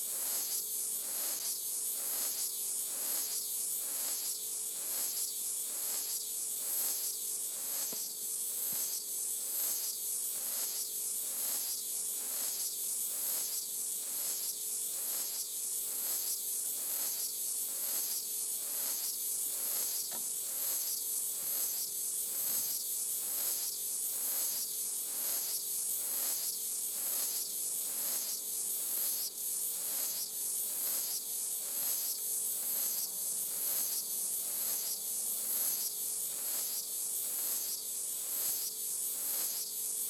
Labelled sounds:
Stripe-winged Grasshopper (Stenobothrus lineatus)
- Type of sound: courtship song